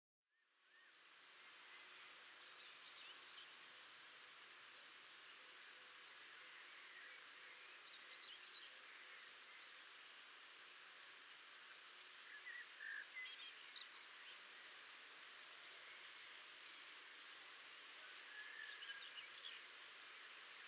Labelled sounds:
Common Grasshopper Warbler (Locustella naevia)
- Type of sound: song
- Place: Boortmeerbeek, Vlaams-Brabant, Vlaanderen, Belgium
- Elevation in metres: 10
- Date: 2017-07-16 6:30